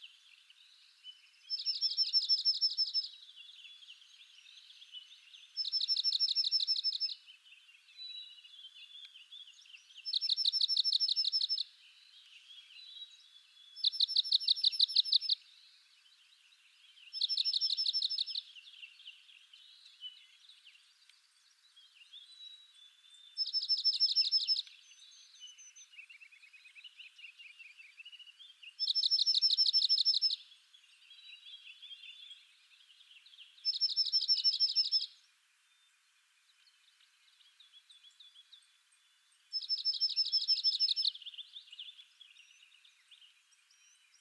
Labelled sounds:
Dark-eyed Junco (Junco hyemalis)
- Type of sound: song